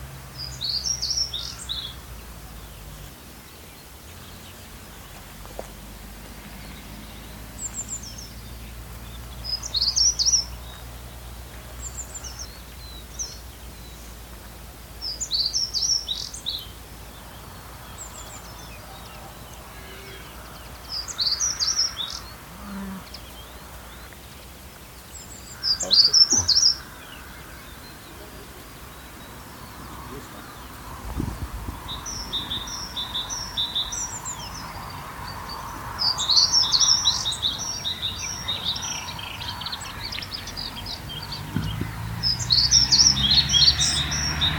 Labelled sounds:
European Pied Flycatcher (Ficedula hypoleuca)
- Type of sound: aberrant, song
- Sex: male
- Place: Mörbylånga Municipality, Kalmar län, Sweden
- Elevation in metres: 0
- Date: 2021-05-20 06:30
- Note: recorded with videomic me and a FP2. 6db noisereduction with audacity